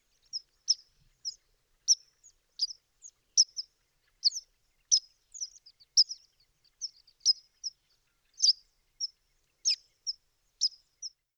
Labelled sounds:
Meadow Pipit (Anthus pratensis)